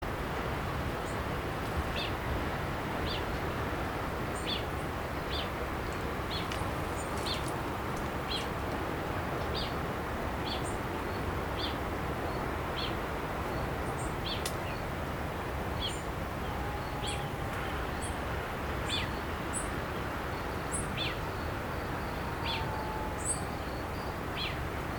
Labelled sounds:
Black-crowned Tanager (Phaenicophilus palmarum)
- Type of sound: call
- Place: Puerto Plata, Dominican Republic
- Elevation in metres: 60
- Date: 2015-01-25 08:30